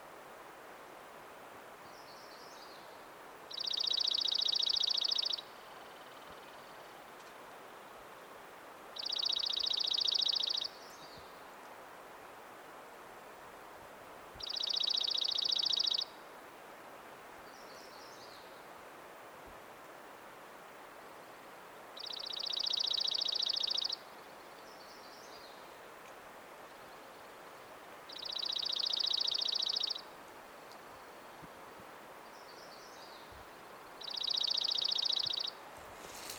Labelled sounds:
Dark-eyed Junco (Junco hyemalis)
- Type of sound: song